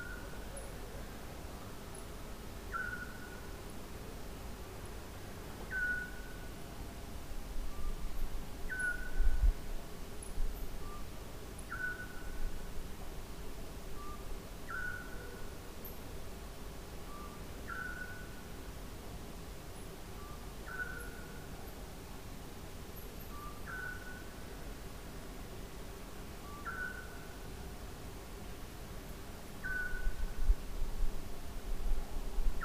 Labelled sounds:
Eurasian Scops Owl (Otus scops)
- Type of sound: song